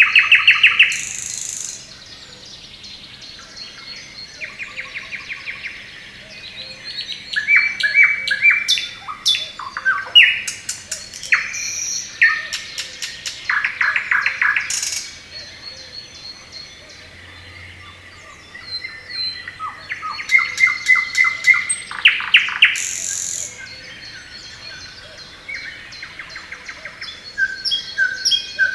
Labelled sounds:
Thrush Nightingale (Luscinia luscinia)
- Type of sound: song